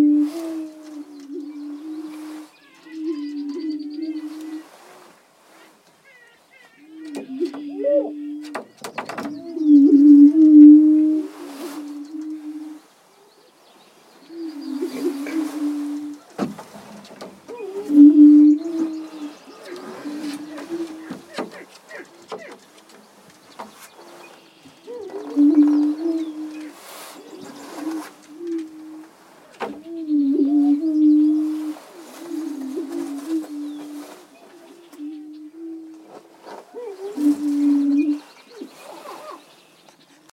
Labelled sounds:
Greater Prairie Chicken (Tympanuchus cupido)
- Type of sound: song